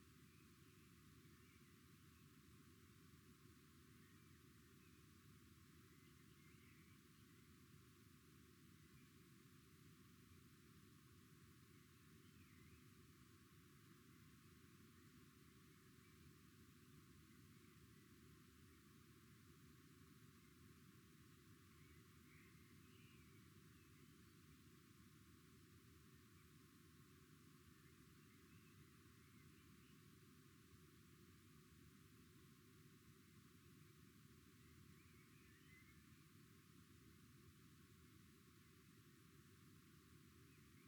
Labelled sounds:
Common Blackbird (Turdus merula)
- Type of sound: dawn song